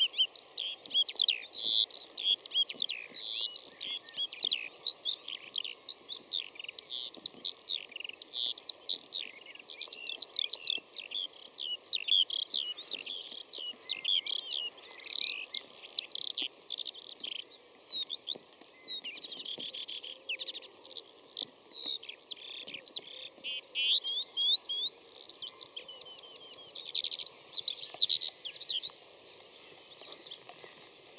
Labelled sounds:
Eurasian Skylark (Alauda arvensis)
- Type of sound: song